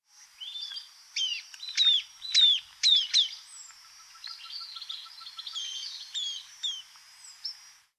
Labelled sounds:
Southern Beardless Tyrannulet (Camptostoma obsoletum)